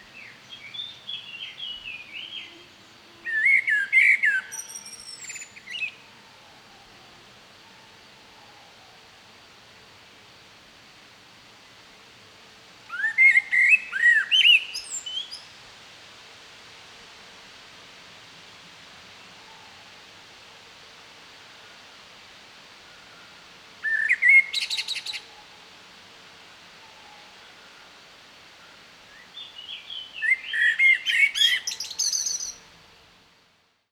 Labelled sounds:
Common Blackbird (Turdus merula)
- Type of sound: song